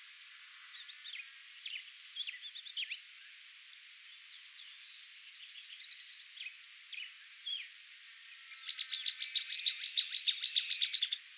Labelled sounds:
Dusky-tailed Canastero (Pseudasthenes humicola)
- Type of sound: song